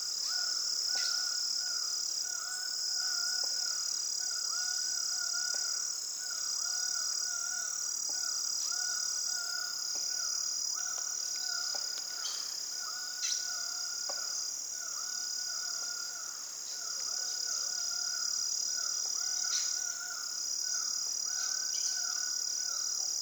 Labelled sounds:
Laughing Falcon (Herpetotheres cachinnans)
- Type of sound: call